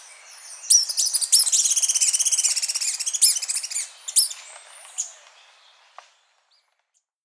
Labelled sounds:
Slaty-capped Flycatcher (Leptopogon superciliaris)
- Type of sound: call
- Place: Septimo Paraiso, Mindo, Pichincha, Ecuador
- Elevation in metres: 1400
- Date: 2017-09-23 06:30